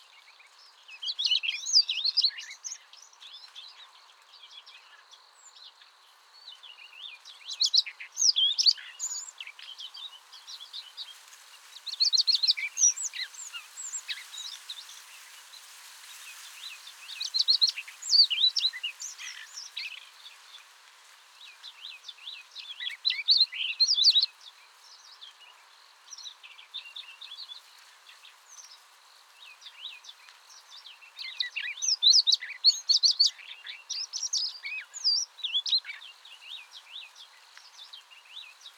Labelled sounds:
Siberian Rubythroat (Calliope calliope)
- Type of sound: subsong